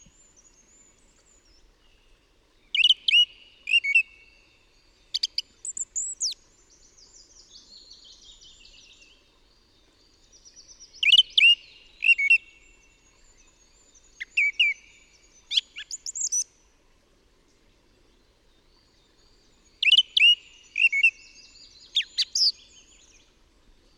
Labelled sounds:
Mistle Thrush (Turdus viscivorus)
- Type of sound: song